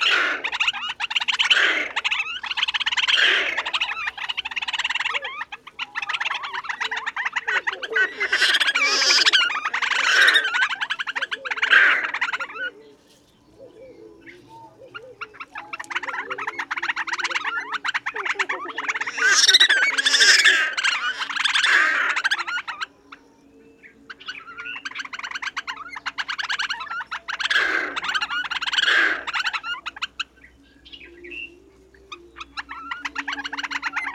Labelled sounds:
Black Crake (Zapornia flavirostra)
- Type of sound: call